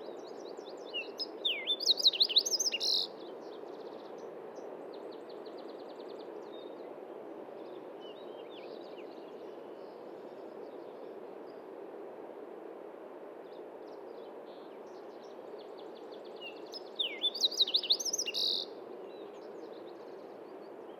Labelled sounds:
Thick-billed Fox Sparrow (Passerella megarhyncha)
- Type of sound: song